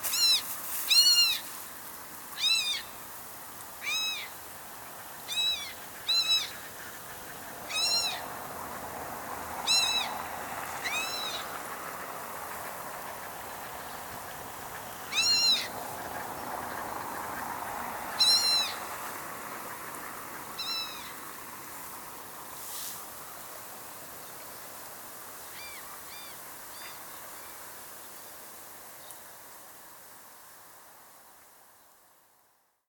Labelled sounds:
Common Gull (Larus canus)